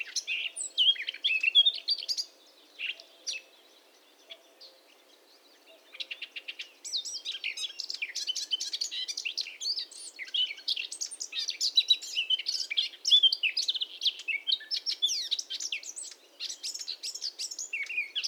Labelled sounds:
Eurasian Blackcap (Sylvia atricapilla)
- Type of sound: song